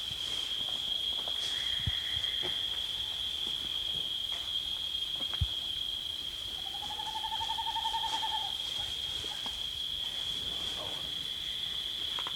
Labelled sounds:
'Santa Marta' Screech-Owl (Megascops sp)
- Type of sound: song